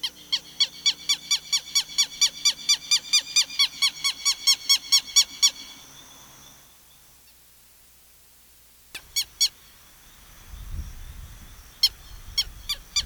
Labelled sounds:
Southern Lapwing (Vanellus chilensis)
- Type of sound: alarm call